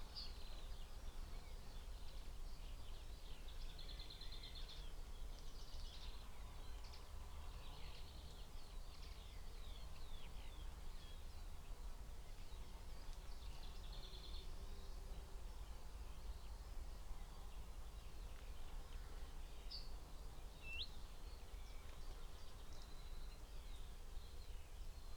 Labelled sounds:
Willow Warbler (Phylloscopus trochilus)